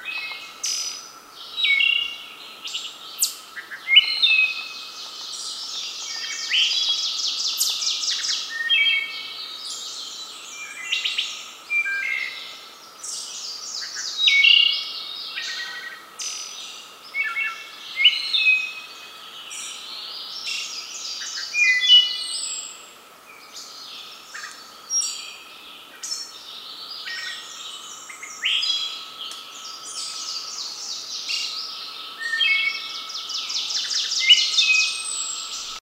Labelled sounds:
Wood Thrush (Hylocichla mustelina)
- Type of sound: song